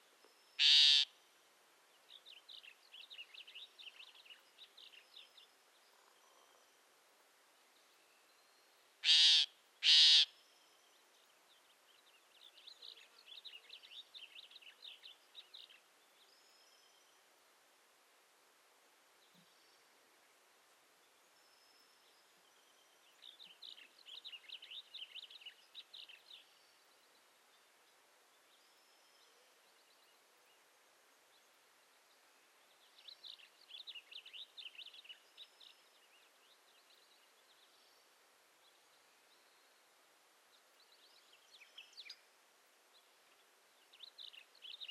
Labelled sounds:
Loggerhead Shrike (Lanius ludovicianus)